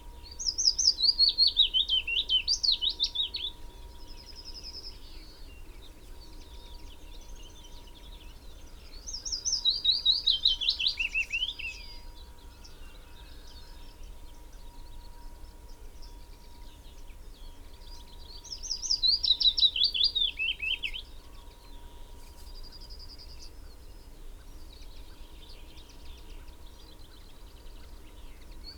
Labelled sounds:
Willow Warbler (Phylloscopus trochilus)
- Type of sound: song